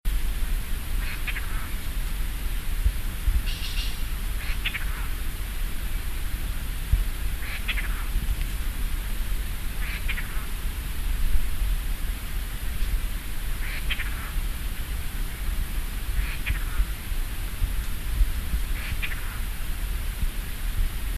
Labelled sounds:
Squirrel Cuckoo (Piaya cayana)
- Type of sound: call
- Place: RPPN Prima Luna, Nova Trento, Santa Catarina, Brazil
- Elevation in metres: 800
- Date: 2010-03-25 09:40